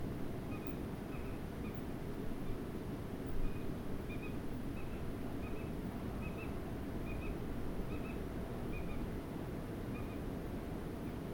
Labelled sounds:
Common Moorhen (Gallinula chloropus)
- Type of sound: flight call
- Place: Armorique Natural Regional Park (near Ouessant), Finistère, Bretagne, France
- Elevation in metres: 20
- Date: 2018-10-14 01:00